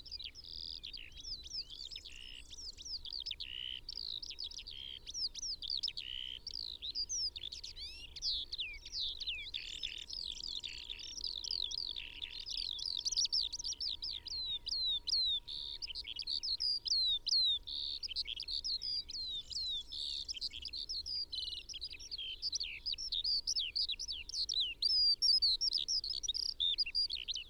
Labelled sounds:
Eurasian Skylark (Alauda arvensis)
- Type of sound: song